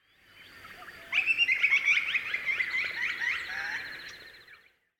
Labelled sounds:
Grey Butcherbird (Cracticus torquatus)
- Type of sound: call
- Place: Euabalong, New South Wales, Australia
- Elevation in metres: 180
- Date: 2013-10-11 09:00